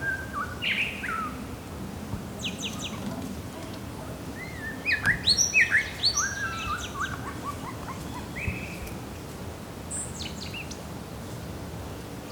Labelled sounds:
Blue Mockingbird (Melanotis caerulescens)
- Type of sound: song
- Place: Parque Estatal Cerro Punhuato, Mexico
- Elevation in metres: 2200
- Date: 2012-04-11 11:00
- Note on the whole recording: Subtropical Dry Shrubland. Two individuals singing about 30m apart. Only one seen